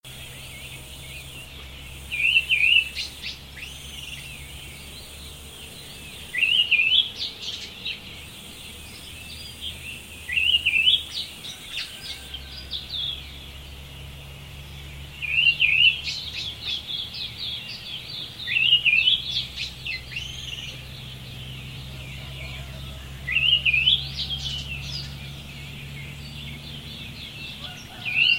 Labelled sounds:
Olive Thrush (Turdus olivaceus)
- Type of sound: song
- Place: Grahamstown, Western District, Eastern Cape, South Africa
- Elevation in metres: 600
- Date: 2015-10-28 06:30
- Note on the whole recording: Bird heard calling in the dawn chorus from a thick bush in a suburban garden in spring